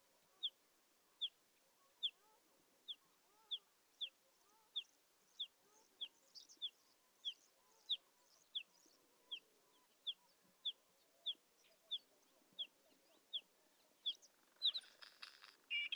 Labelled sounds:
Isabelline Wheatear (Oenanthe isabellina)
- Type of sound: song